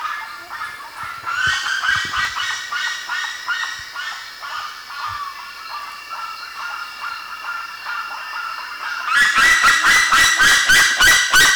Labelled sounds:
Cauca Guan (Penelope perspicax)